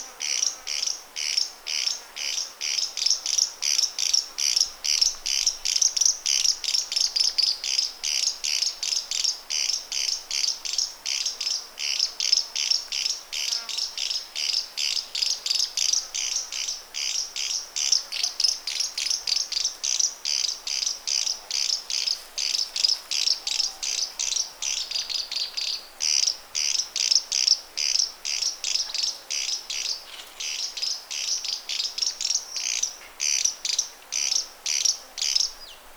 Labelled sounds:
White-crested Helmetshrike (Prionops plumatus)
- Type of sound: call